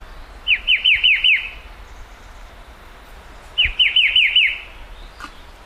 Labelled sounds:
Elliot's Laughingthrush (Trochalopteron elliotii)
- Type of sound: call
- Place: Wawu Shan (summit), Sichuan, China
- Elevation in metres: 2800
- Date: 2011-06-06